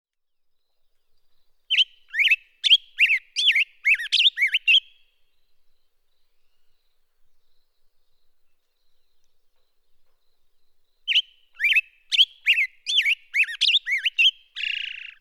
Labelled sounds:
Black-headed Grosbeak (Pheucticus melanocephalus)
- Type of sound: song
- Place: Bonita Canyon, Chiricahua NM, Arizona, United States
- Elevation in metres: 1640
- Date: 2008-07-10 08:57